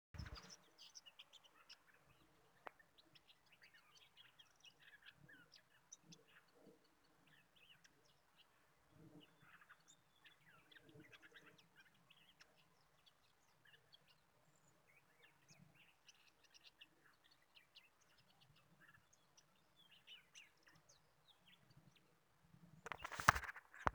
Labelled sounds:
Upcher's Warbler (Hippolais languida)
- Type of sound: call
- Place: kwakilusu, oloitoktok, Kenya
- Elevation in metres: 1400
- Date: 2018-01-12 09:38
- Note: bird moving under bushes